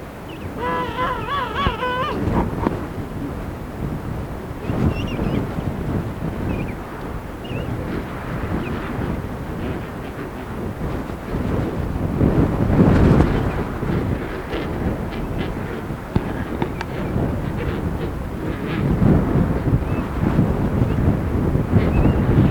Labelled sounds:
King Penguin (Aptenodytes patagonicus)
- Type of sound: call